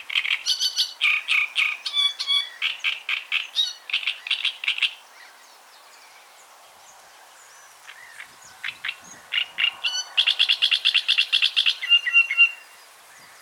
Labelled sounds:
Great Reed Warbler (Acrocephalus arundinaceus)
- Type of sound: song